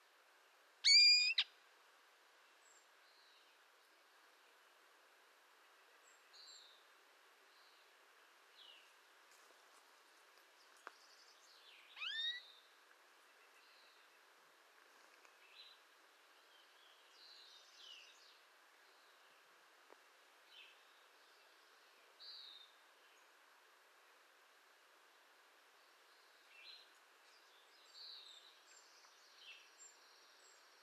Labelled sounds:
Eared Quetzal (Euptilotis neoxenus)